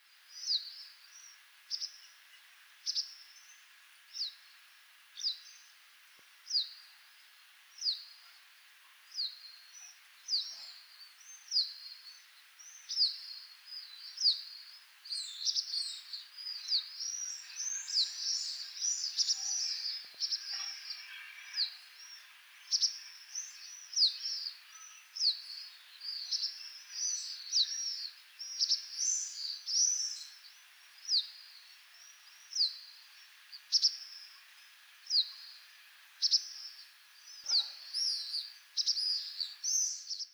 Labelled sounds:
White Wagtail (Motacilla alba)
- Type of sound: call, song
- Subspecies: subpersonata
- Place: Gueliz, Marrakech, Morocco
- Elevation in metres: 460
- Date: 2017-05-12 06:30
- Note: Single bird sitting on top of building